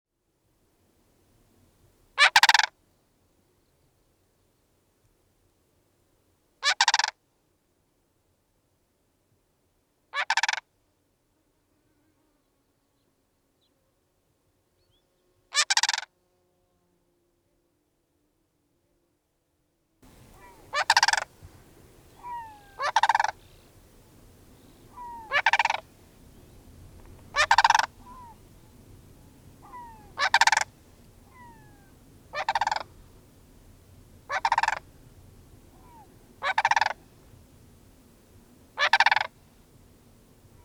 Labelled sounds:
Sandhill Crane (Antigone canadensis)
- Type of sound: alarm call
- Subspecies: canadensis
- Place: G. Loemyetnaya, Anadyrskiy rayon, Chukotskiy, Russian Federation
- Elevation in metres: 160
- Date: 2017-06-17 11:30
- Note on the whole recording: Adult warning after leaving the nest